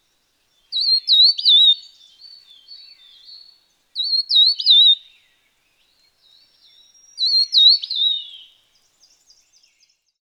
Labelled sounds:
Bar-throated Minla (Actinodura strigula)
- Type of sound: song